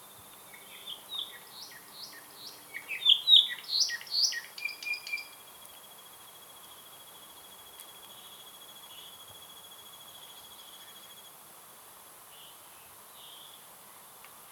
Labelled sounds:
Apapane (Himatione sanguinea)
- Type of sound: song